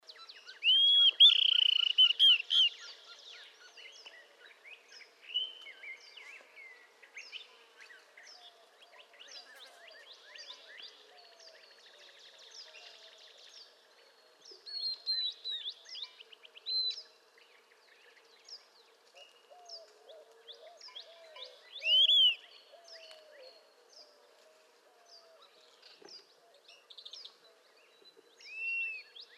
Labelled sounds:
Dusky-capped Flycatcher (Myiarchus tuberculifer)
- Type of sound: call
- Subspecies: olivascens
- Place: Arroyo Uvalama, Álamos, Sonora, Mexico
- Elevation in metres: 400
- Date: 2018-05-10 07:57